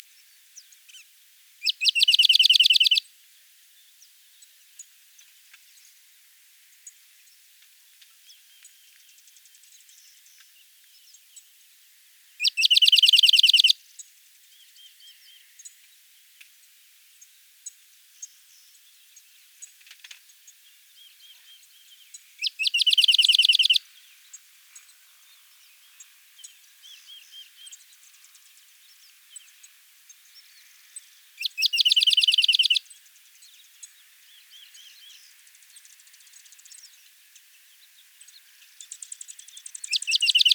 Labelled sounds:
Canyon Towhee (Melozone fusca)
- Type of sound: song
- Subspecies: fusca
- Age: adult
- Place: Parque las maravillas, Ciudad de México, Mexico
- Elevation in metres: 3000
- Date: 2020-07-25 07:30